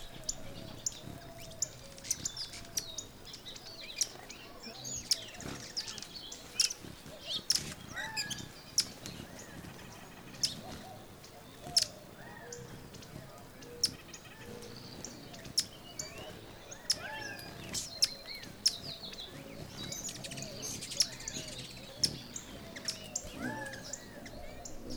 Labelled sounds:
Rivoli's Hummingbird (Eugenes fulgens)
- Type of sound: call